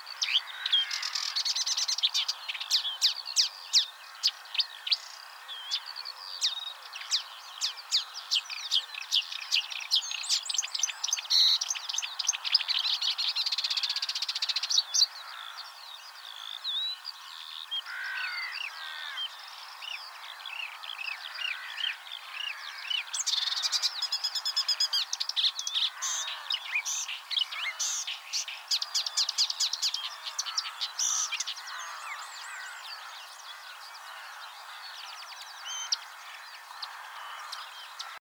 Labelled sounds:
Marsh Warbler (Acrocephalus palustris)
- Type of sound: song